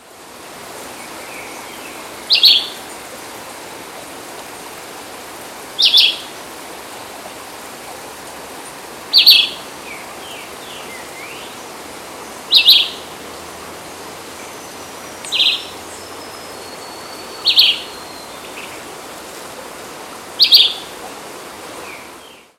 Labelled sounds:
Red-eyed Vireo (Vireo olivaceus)
- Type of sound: song
- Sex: male
- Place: Vale do Quilombo, Gramado, Rio Grande do Sul state, Brazil
- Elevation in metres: 600
- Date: 2013-10-29 08:30
- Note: Bird singing in the forest